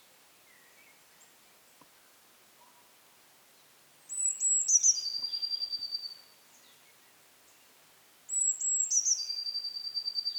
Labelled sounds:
Eurasian Blue Tit (Cyanistes caeruleus)
- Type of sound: song